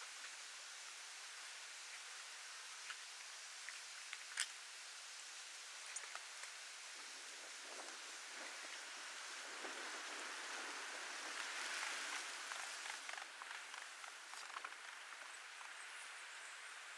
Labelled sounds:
Rusty-browed Warbling Finch (Microspingus erythrophrys)